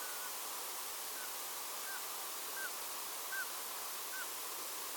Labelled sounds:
Common Scoter (Melanitta nigra)
- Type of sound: nocturnal flight call
- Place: North Leigh, Oxon, United Kingdom
- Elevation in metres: 140
- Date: 2022-04-04 01:30